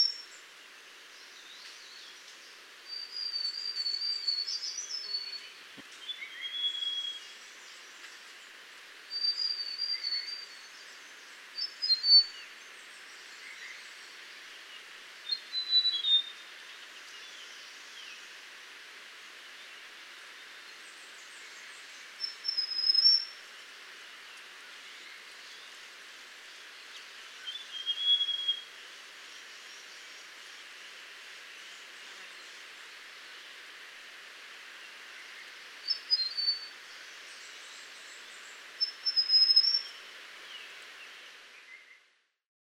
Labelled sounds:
Mountain Tailorbird (Phyllergates cucullatus)
- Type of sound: song